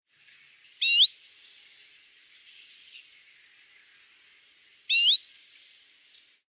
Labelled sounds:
Lesser Redpoll (Acanthis cabaret)
- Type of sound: call
- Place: Achterhaven Zeebrugge, West-Vlaanderen, Belgium
- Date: 2007-09-30 12:00